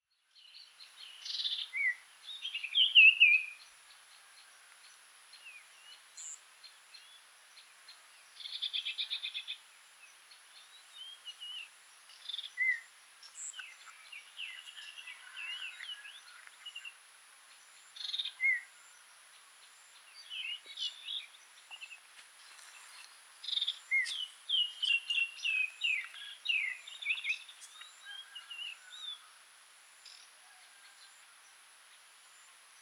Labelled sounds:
Common Iora (Aegithina tiphia)
- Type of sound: call, song
- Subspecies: cambodiana
- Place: Don Daeng, Champasak, Laos
- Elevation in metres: 100
- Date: 2022-03-07 07:45